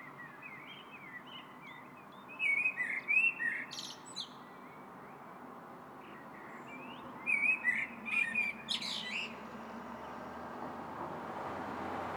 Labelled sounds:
Common Blackbird (Turdus merula)